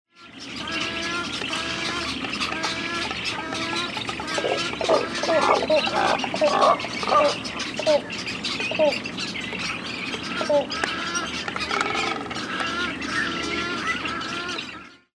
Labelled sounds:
Double-crested Cormorant (Nannopterum auritum)
- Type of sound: call
- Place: Wakodahatchee Wetlands, Palm Beach County, Florida, United States
- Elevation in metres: 10
- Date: 2014-07-11 14:42
- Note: adults at nesting colony near full-sized young Wood Stork called loudly in background